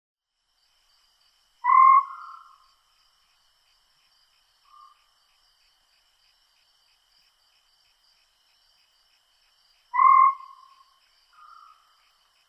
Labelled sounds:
Arabian Scops Owl (Otus pamelae)
- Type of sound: call, flight call, song
- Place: Khasur, Dhofar Governorate, Oman
- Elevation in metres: 260
- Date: 2023-01-25 18:30
- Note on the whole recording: Three birds vocalizing